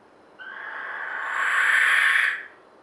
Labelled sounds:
Western Barn Owl (Tyto alba)
- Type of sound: call
- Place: Montsià (near Riumar), Tarragona, Catalunya, Spain
- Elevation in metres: 0
- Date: 2023-03-26 02:00